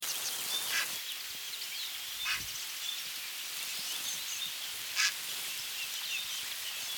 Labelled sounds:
Purple Heron (Ardea purpurea)
- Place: Tierra de Alba, Salamanca (near Alba de Tormes), Salamanca, Castilla y León, Spain
- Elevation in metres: 800
- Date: 2022-06-04 09:30